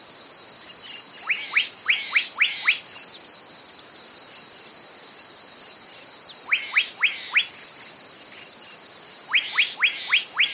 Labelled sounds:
Black-capped Donacobius (Donacobius atricapilla)
- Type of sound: call, song
- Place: Carmópolis de Minas, Minas Gerais, Brazil
- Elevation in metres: 900
- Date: 2013-04-27 17:00